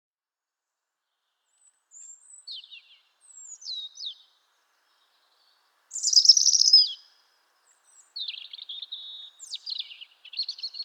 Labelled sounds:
European Robin (Erithacus rubecula)
- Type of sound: song
- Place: Great Britain (near Saint Mellons), Cardiff, Wales, United Kingdom
- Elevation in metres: 10
- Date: 2021-11-14 06:19
- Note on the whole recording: Recorded with Wildtronics pro-stereo amplified and Tascombe DR05x